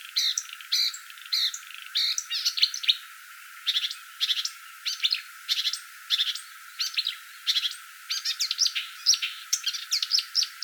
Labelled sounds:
Marsh Warbler (Acrocephalus palustris)